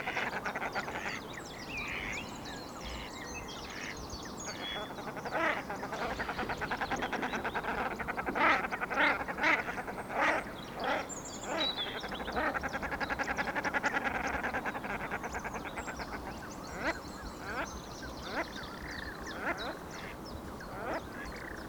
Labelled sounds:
Common Shelduck (Tadorna tadorna)
- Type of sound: call